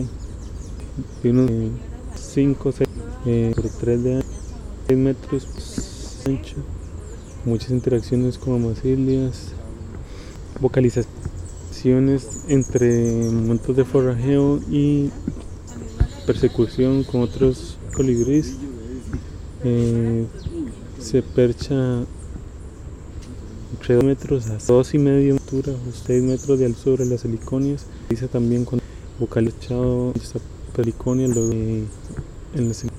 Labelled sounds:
Scaly-breasted Hummingbird (Phaeochroa cuvierii)
- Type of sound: song